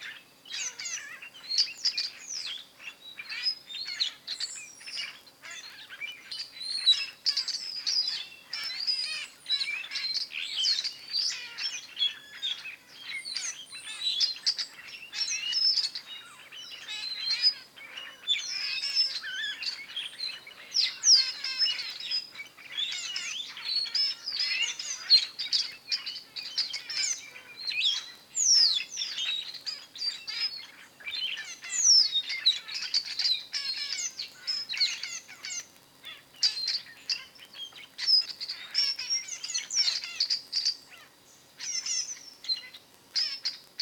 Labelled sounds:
Apo Myna (Goodfellowia miranda)